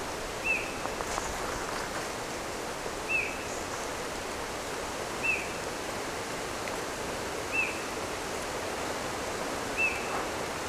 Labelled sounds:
Eurasian Bullfinch (Pyrrhula pyrrhula)
- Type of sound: call